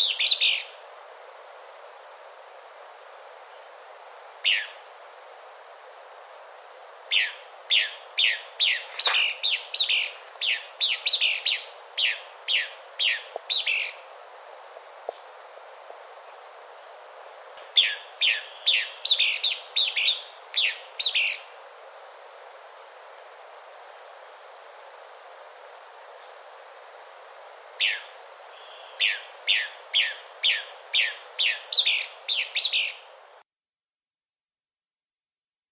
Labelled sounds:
Three-striped Flycatcher (Conopias trivirgatus)
- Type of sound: call